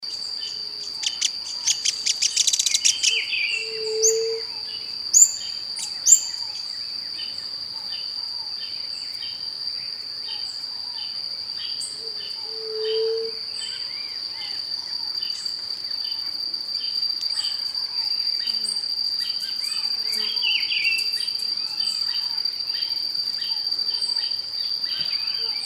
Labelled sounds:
Minas Gerais Tyrannulet (Phylloscartes roquettei)
- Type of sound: call, song
- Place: Pirapora, MG. Córrego dos Ovos, Brazil
- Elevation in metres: 540
- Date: 2002-02-12 07:22
- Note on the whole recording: Córrego dos Ovos. Gallery forest in caatinga. Natural sounds of two birds moving about in the canopy. Three songs by one bird, one at the beginning and two at the end of the cut. The high frequency calls at 4, 26, 54 and 82 secs are probably by the bird that was not singing